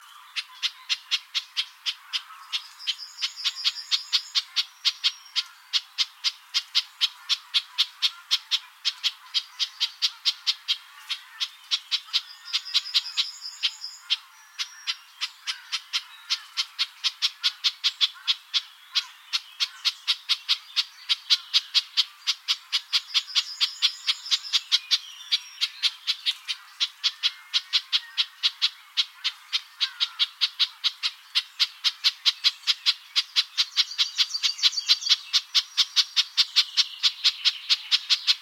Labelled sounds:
Garden Warbler (Sylvia borin)
- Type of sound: alarm call
- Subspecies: borin
- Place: Cudrefin, Broye-Vully, Vaud, Switzerland
- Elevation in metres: 440
- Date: 2014-06-26 10:30